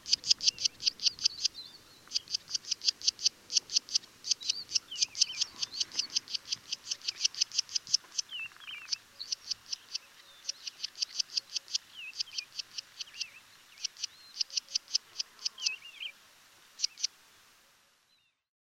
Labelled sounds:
Desert Cisticola (Cisticola aridulus)
- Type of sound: call